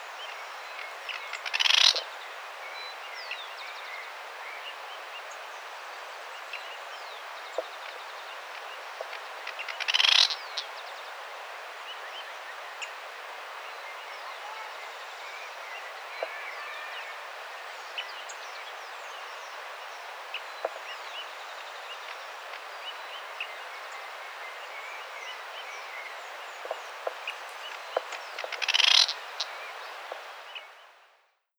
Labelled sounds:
Slaty Elaenia (Elaenia strepera)
- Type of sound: song